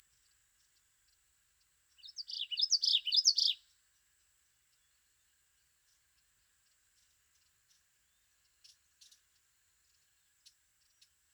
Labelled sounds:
Common Yellowthroat (Geothlypis trichas)
- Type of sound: song
- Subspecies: melanops
- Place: Laguna de Texcoco, Texcoco Municipality, Estado de México, Mexico
- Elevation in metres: 2200
- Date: 2022-08-17 11:17